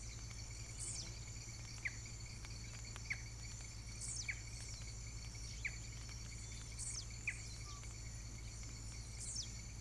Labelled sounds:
Ash-throated Crake (Mustelirallus albicollis)
- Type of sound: call
- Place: Savane Tour de l'île, Matoury, French Guiana
- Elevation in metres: 10
- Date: 2021-02-04 19:30
- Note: Full night recorded in wet savannah. ID by Brice de la Croix. Very active on this night with song and two kind of call